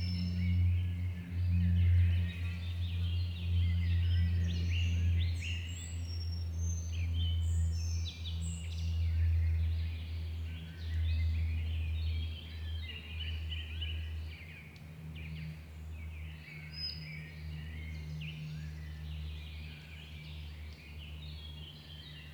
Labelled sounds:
Collared Flycatcher (Ficedula albicollis)
- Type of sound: song